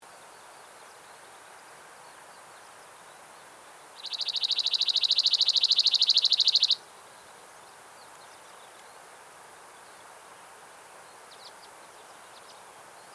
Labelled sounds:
Chipping Sparrow (Spizella passerina)
- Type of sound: song
- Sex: male
- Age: adult
- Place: Lamoille, Elko County, Nevada, United States
- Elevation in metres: 2500
- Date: 2022-07-13 09:30
- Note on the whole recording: About 10m away in sparse mountain mahogany